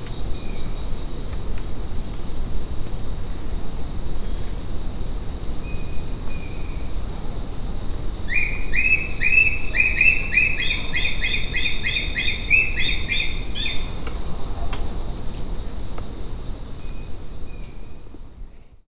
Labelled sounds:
Black Hawk-Eagle (Spizaetus tyrannus)
- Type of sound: call